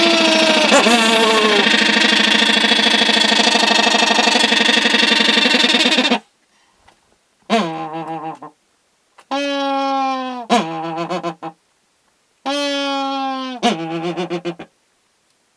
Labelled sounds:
Grey Petrel (Procellaria cinerea)
- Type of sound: call